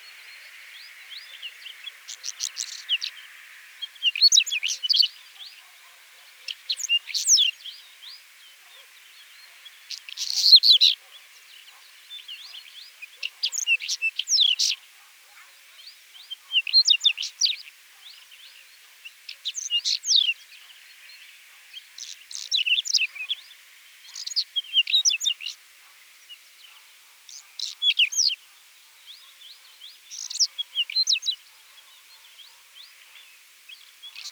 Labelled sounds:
Whinchat (Saxicola rubetra)
- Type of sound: song